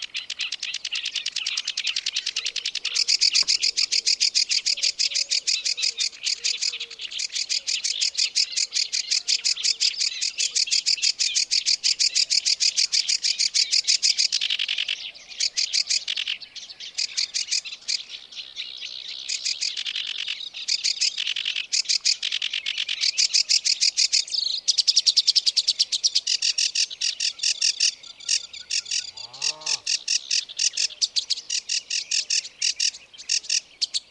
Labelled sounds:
Sedge Warbler (Acrocephalus schoenobaenus)
- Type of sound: song